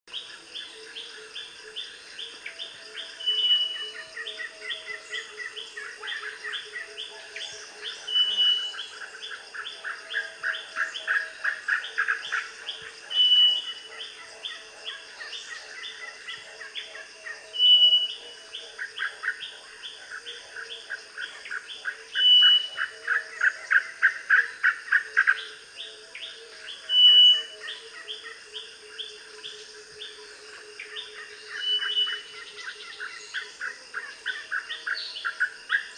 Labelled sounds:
Blackcap Illadopsis (Illadopsis cleaveri)
- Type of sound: song
- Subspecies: cleaveri
- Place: feeder road to Sushen Forest, Ghana
- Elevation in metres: 135
- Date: 2016-01-17 08:29
- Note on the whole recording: Singing from behind a log, some 20 m away in a somewhat overgrown natural open area inside the forest